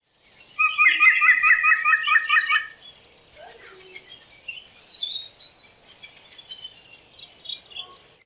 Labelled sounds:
European Green Woodpecker (Picus viridis)
- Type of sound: call
- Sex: male
- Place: Great Britain (near Sully), Vale of Glamorgan, Wales, United Kingdom
- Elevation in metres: 10
- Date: 2021-03-20 09:37
- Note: Bird calling infrequently from some distance away in mature woodland. Recording modified to remove excess background noise